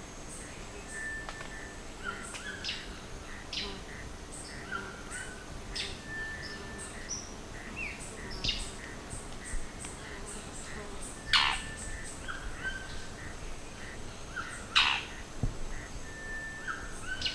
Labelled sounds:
Buff-throated Foliage-gleaner (Automolus ochrolaemus)